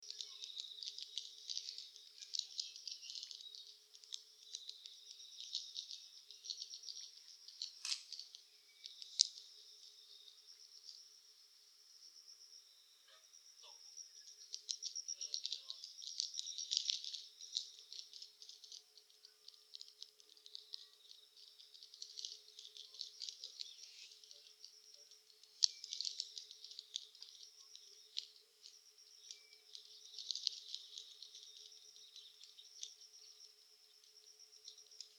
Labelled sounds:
Himalayan Swiftlet (Aerodramus brevirostris)
- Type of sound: call, flight call
- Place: Cape Nanhui, China
- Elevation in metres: 0
- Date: 2023-09-10 6:35
- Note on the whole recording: 嘚嘚嘚嘚声,尝试飞进酒店阳台停歇